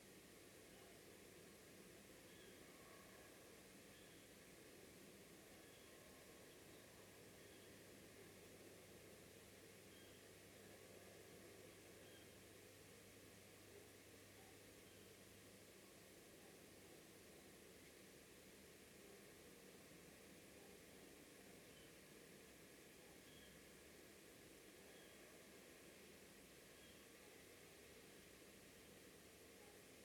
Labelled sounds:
Little Owl (Athene noctua)
- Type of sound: call
- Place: Plaça Vila VNG - Catalunya, Spain
- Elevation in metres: 20
- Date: 2020-03-27 01:30